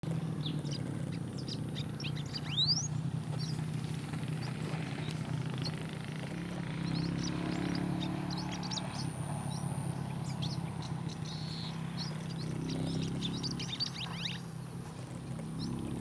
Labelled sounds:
Brazza's Martin (Phedinopsis brazzae)
- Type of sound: song
- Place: Kassongue (near Sanjamba), Cassongue, Kwanza-Sul, Angola
- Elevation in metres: 1500
- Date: 2022-10-26 07:30